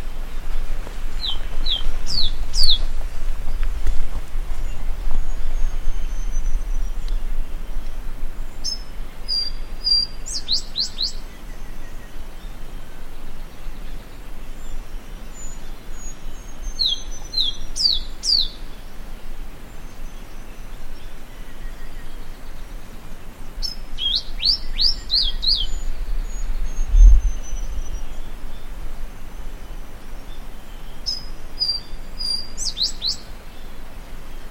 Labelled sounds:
White-rimmed Brushfinch (Atlapetes leucopis)
- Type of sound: song